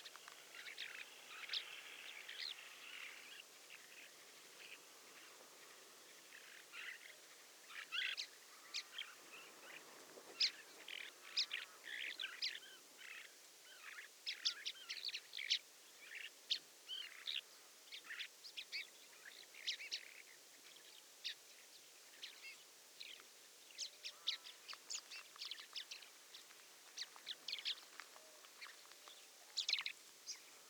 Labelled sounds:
Blyth's Pipit (Anthus godlewskii)
- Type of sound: flight call